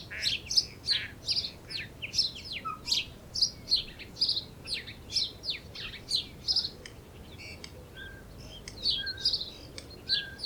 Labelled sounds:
House Sparrow (Passer domesticus)
- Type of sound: call